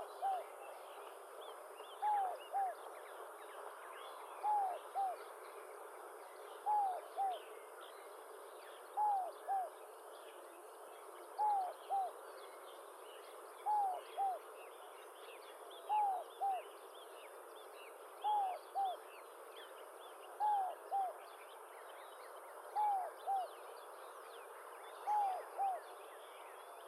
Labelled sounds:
Inca Dove (Columbina inca)
- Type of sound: song